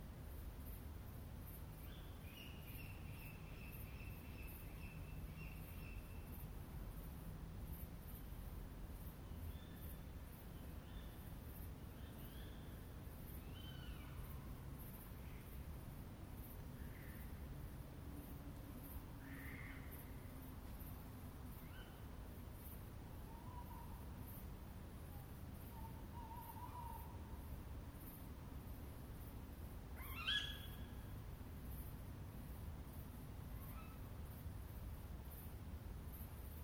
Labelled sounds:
Tawny Owl (Strix aluco)
- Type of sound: alarm call, call, song
- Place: Bautzen (near Dresden), Dresden, Sachsen, Germany
- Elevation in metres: 240
- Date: 2018-09-15 20:10
- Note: found on a recording of the whole night (19:12 - 06:45); starting with an alarm call then other excitement calls and a single song; 2 birds